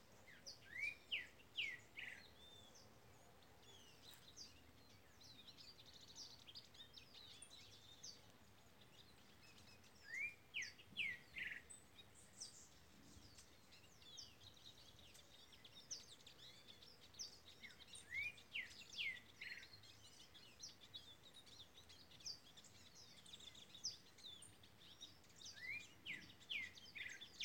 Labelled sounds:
Streaked Saltator (Saltator striatipectus)